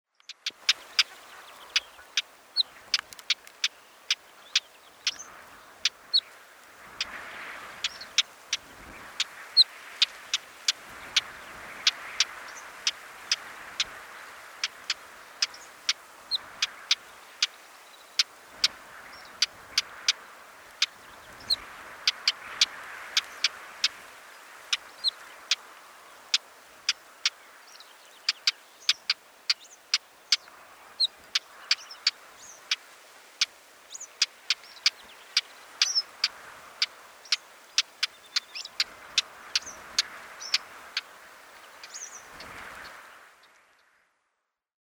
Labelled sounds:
Northern Wheatear (Oenanthe oenanthe)
- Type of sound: alarm
- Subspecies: oenanthe
- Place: Korgalzhyn region, Akmola, Kazakhstan
- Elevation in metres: 330
- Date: 2013-06-10 12:00